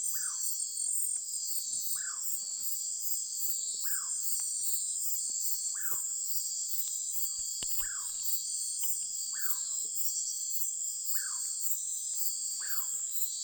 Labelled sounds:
Yucatan Poorwill (Nyctiphrynus yucatanicus)
- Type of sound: call
- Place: Sendero Xocén-Kanxoc, Yucatán, Mexico
- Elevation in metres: 20
- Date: 2020-09-17 19:30